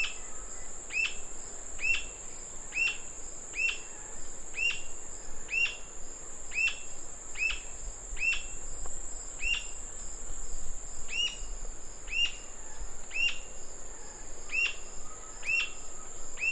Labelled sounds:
Bluish-fronted Jacamar (Galbula cyanescens)
- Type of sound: call